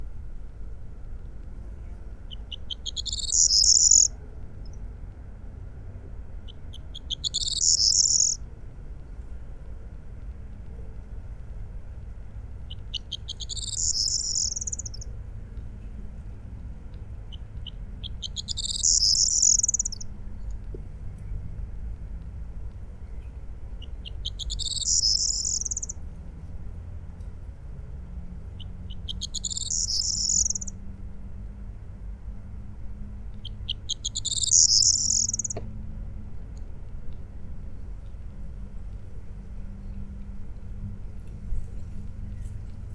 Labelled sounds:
Corn Bunting (Emberiza calandra)
- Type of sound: song
- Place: Hyères, Var, Provence-Alpes-Côte d'Azur, France
- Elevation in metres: 0
- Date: 2020-04-09 15:30